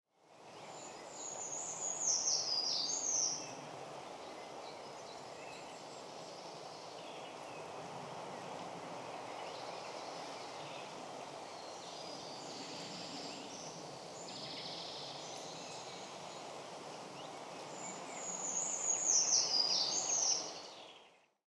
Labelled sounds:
Eurasian Treecreeper (Certhia familiaris)
- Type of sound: song
- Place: Nébias, Aude, Occitanie, France
- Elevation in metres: 800
- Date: 2023-04-10 16:50